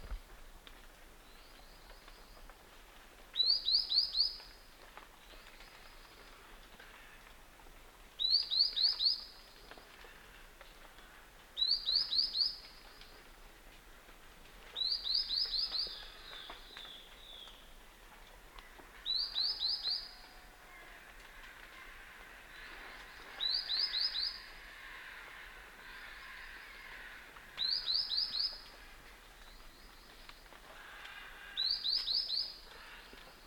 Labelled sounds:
White-lored Tyrannulet (Ornithion inerme)
- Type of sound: dawn song, song
- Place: Ass. San Luis, San Ignacio, José Miguel de Velasco, Santa Cruz Department, Bolivia
- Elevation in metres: 220
- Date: 2021-05-08 06:03